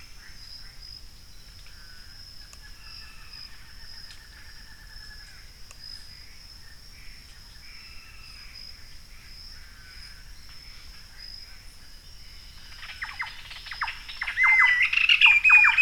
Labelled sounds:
Dusky-tailed Flatbill (Ramphotrigon fuscicauda)
- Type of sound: song